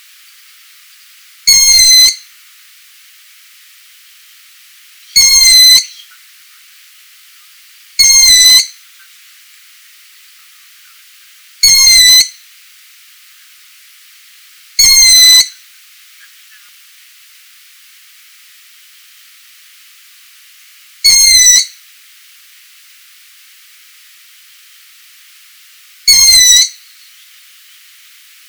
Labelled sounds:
Long-eared Owl (Asio otus)
- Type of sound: begging call